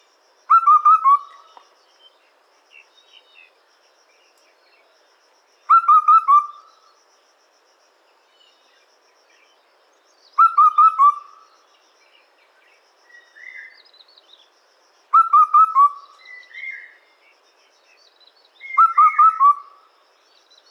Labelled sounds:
Indian Cuckoo (Cuculus micropterus)
- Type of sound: song
- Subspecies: micropterus
- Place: Mai Po Nature Reserve, Hong Kong, China
- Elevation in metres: 10
- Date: 2020-04-27 10:00